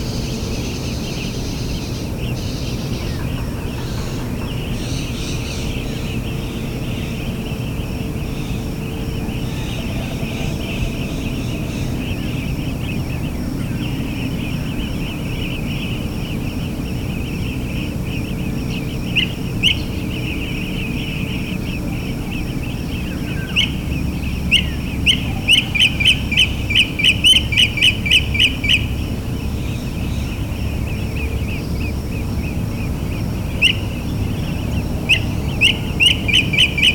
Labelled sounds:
Blue-throated Bee-eater (Merops viridis)
- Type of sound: call